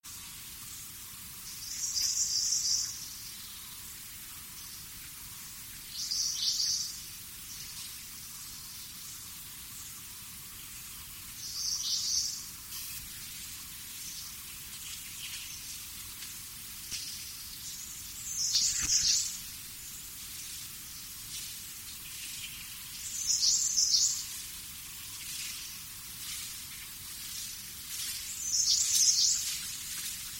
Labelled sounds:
Davison's Leaf Warbler (Phylloscopus intensior)
- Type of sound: song
- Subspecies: intensior
- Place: (Phnom Aoral) ឃុំ ត្រពាំងជោ, ស្រុកឱរ៉ាល់, ខេត្តកំពង់ស្ពឺ, Cambodia
- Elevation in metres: 1700
- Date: 2015-02-14 09:00